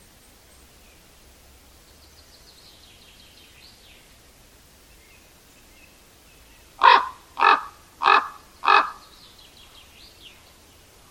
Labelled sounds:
Northern Raven (Corvus corax)
- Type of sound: call